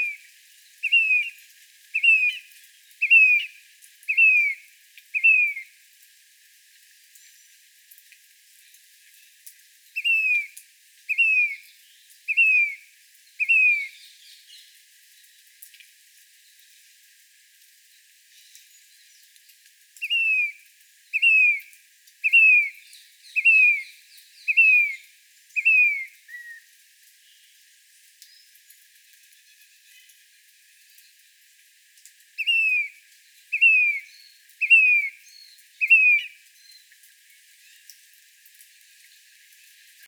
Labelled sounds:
Grey-bellied Cuckoo (Cacomantis passerinus)